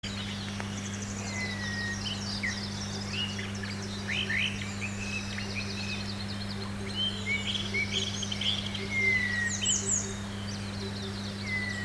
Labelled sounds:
White-throated Rock Thrush (Monticola gularis)
- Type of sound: song
- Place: Gornyy Khutor, Chernigovskiy rayon, Primorskiy kray, Russian Federation
- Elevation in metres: 180
- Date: 2015-05-20 10:00